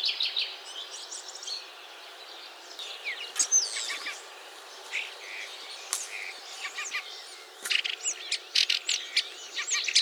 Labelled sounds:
Fieldfare (Turdus pilaris)